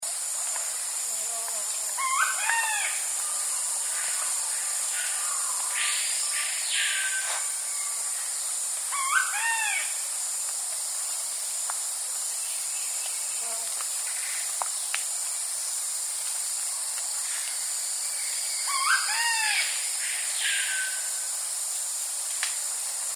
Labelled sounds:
Scaly-breasted Woodpecker (Celeus grammicus)
- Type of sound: call
- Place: Yasuni NP at Parakeet Lick, Orellana, Ecuador
- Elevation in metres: 250
- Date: 2010-02-15 15:25
- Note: Three vocalizations in response to playback from distant bird on ridgetop in hilly terra firme forest